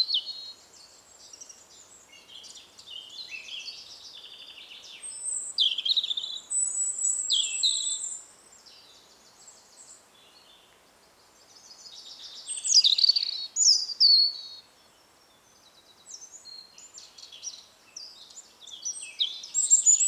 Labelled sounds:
European Robin (Erithacus rubecula)
- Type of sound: song